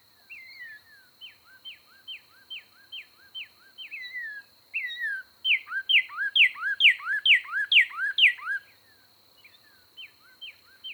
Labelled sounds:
Northern Cardinal (Cardinalis cardinalis)